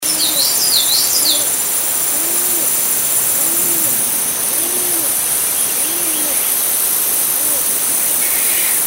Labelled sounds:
Rock Dove (Columba livia)
- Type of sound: call
- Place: Rankin Bottoms, White Pine, Tennessee, United States
- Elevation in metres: 100
- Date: 2010-07-21
- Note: One of several birds living in an old coal tipple near the tracks at Rankin Bottoms